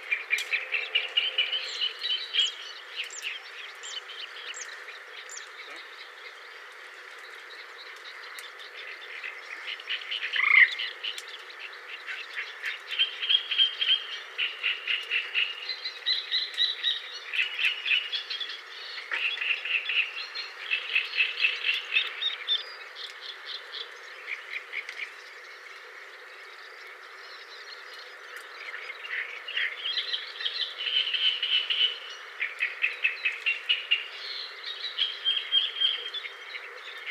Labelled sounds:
Great Reed Warbler (Acrocephalus arundinaceus)
- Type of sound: song